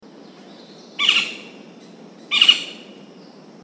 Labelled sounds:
Velasquez's Woodpecker (Melanerpes santacruzi)
- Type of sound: song
- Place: Barra de Santiago, Jujutla, Ahuachapan, El Salvador
- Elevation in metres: 10
- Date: 2014-05-15 11:30